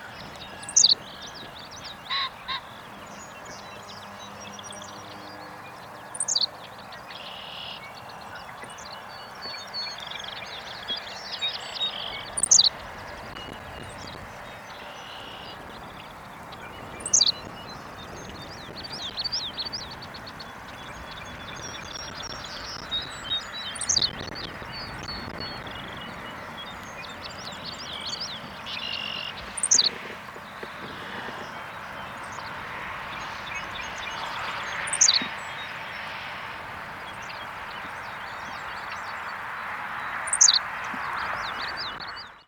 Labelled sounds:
Henslow's Sparrow (Centronyx henslowii)
- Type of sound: song